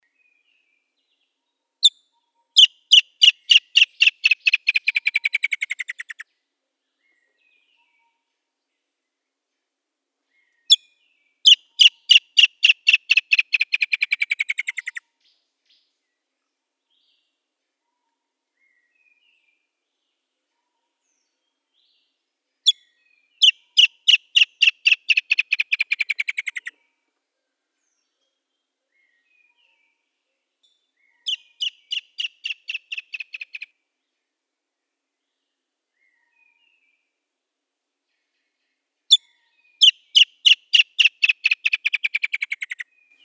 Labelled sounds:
Mangrove Kingfisher (Halcyon senegaloides)
- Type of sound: song
- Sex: male
- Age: adult
- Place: Port St. Johns Local Municipality (near Port Saint Johns), Transkei District, Eastern Cape, South Africa
- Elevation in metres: 100
- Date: 1973-11-23 10:00